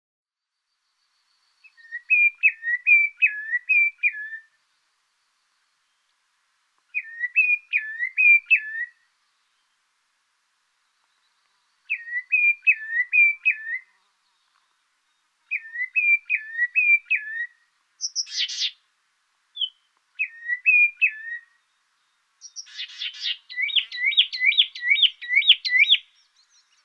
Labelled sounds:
Grey Tit (Melaniparus afer)
- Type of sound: call, song
- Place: Eierkop area, R355, Western Cape, South Africa
- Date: 2017-09-18 08:30